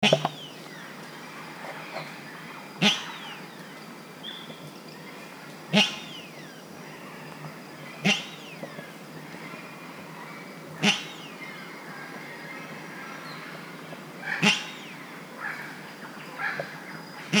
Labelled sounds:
Red-billed Curassow (Crax blumenbachii)
- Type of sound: song
- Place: Fazenda Cupido e Refúgio, Linhares - ES, Brazil
- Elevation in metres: 60
- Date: 2019-08-28 05:30